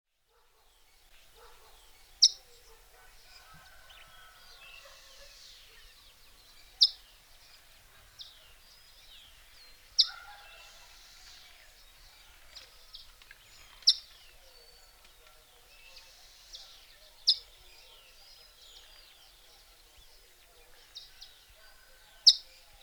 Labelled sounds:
Rufous-collared Sparrow (Zonotrichia capensis)
- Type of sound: call
- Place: Cabanaconde, Caylloma, Arequipa, Peru
- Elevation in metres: 3300
- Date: 2016-12-13